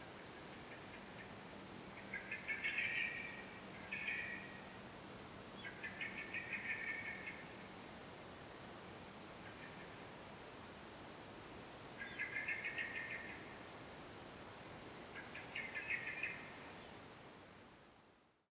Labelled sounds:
Common Blackbird (Turdus merula)